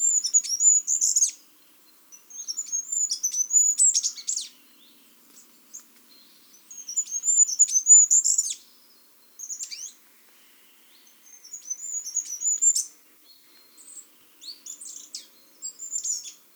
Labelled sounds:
Goldcrest (Regulus regulus)
- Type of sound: song